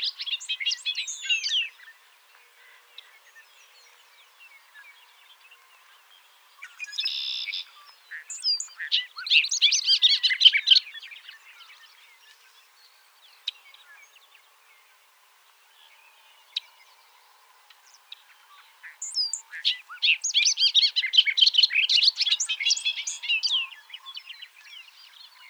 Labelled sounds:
Bobolink (Dolichonyx oryzivorus)
- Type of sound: song